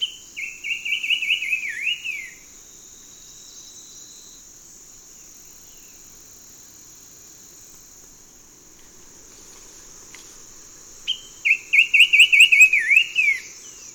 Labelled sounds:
Rufous-backed Sibia (Leioptila annectens)